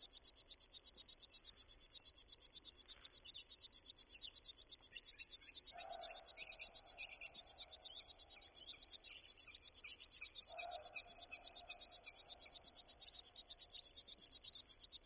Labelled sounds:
River Warbler (Locustella fluviatilis)
- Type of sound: song